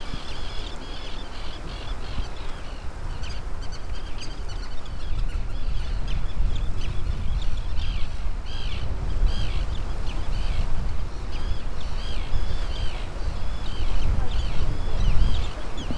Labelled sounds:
Common Tern (Sterna hirundo)
- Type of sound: alarm call, call, flight call
- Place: Contendas, Angra do Heroísmo, Azores, Portugal
- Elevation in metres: 20
- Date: 2022-05-03 18:17